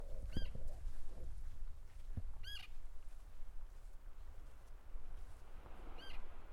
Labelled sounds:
Kerguelen Tern (Sterna virgata)
- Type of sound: flight call
- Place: Port-aux-Français, France
- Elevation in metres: 0
- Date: 2020-09-17 16:00